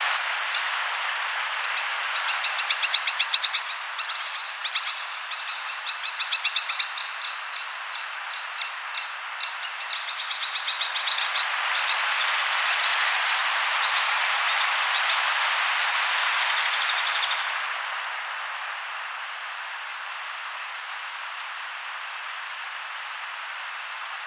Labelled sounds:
Crested Kingfisher (Megaceryle lugubris)
- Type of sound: call, flight call
- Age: adult
- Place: Nainital (near Kuna Khet), Kumaon Division, Uttarakhand, India
- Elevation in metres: 550
- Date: 2023-02-13 16:40
- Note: 3 birds fishing and chasing each other, in Kosi river near Kumeria , east of Mohan